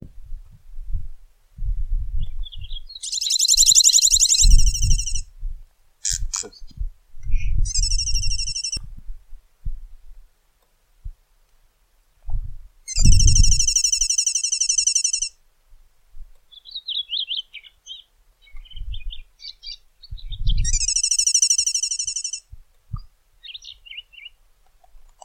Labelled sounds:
Tinkling Cisticola (Cisticola rufilatus)
- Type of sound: call
- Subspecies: rufilatus
- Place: Botsalano Game Reserve, North West, South Africa
- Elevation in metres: 1300
- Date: 2016-04-23 12:00